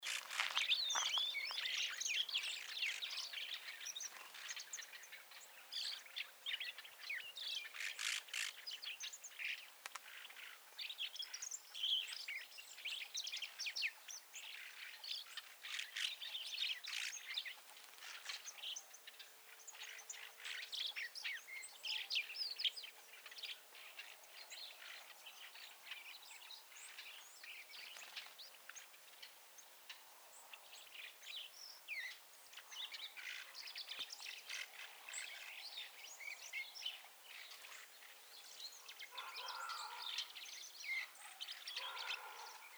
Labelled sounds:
Lark Sparrow (Chondestes grammacus)
- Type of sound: song
- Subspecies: strigatus
- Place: Rodeo, Hidalgo County, New Mexico, United States
- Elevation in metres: 1200
- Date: 2008-12-21 09:27
- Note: wintering birds, chorus of growling song, No 6